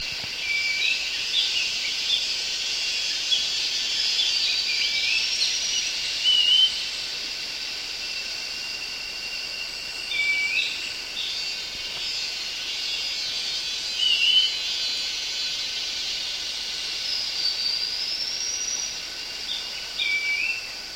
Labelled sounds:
Streaked Wren-Babbler (Gypsophila brevicaudata)
- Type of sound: song
- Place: Cuc Phuong NP, Vietnam
- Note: Previously published on AVoCet as AV5321. Certainty: 100%. ID determined by: not specifically indicated; recordist normally sees birds recorded and indicates if any question. GPS: xeno-canto. Recorded May 26-31, 1994